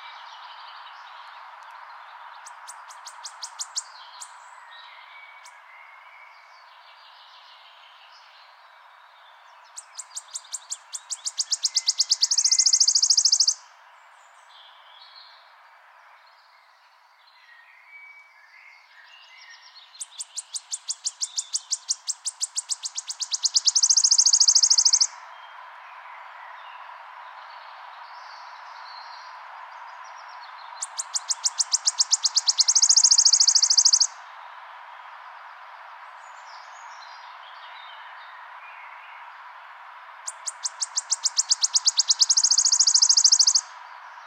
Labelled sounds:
Wood Warbler (Phylloscopus sibilatrix)
- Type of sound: song